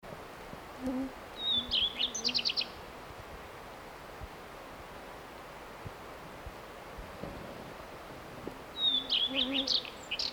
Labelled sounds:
Common Redstart (Phoenicurus phoenicurus)
- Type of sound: song
- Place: Muddus NP, Lule Lappmark, Sweden
- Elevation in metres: 400
- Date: 2010-06-17 22:00